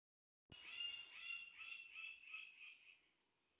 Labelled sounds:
Bay Woodpecker (Blythipicus pyrrhotis)
- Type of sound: call
- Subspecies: pyrrhotis
- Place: Khlong Nam Lai, Khlong Lan District, Kamphaeng Phet, Thailand
- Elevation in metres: 1200
- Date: 2023-11-23 10:10